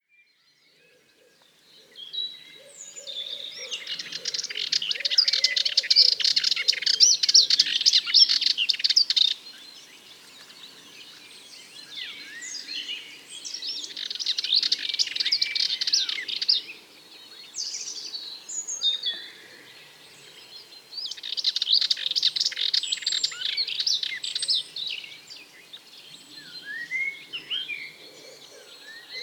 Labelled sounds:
Sardinian Warbler (Curruca melanocephala)
- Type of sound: song
- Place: Avesa, Verona, Veneto, Italy
- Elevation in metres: 100
- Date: 2012-03-25 07:00